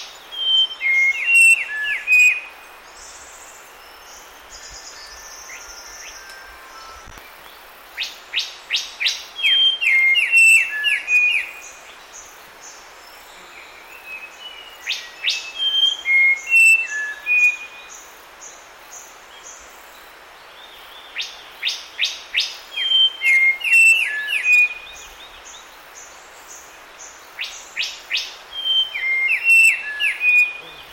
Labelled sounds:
Melodious Babbler (Malacopteron palawanense)